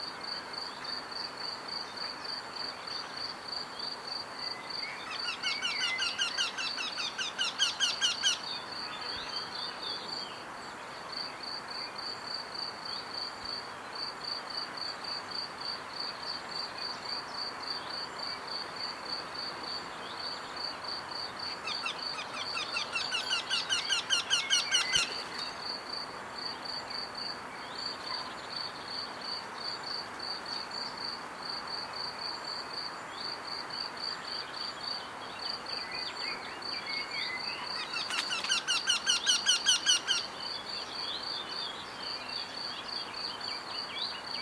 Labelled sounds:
Eurasian Wryneck (Jynx torquilla)
- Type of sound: song
- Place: Riehen, Basel-Stadt, Basel-Stadt, Switzerland
- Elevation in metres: 320
- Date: 2022-05-17 08:50